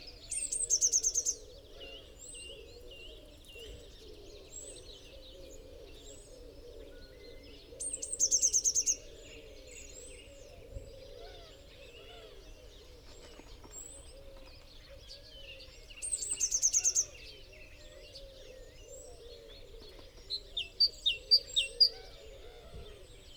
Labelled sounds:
Eurasian Blue Tit (Cyanistes caeruleus)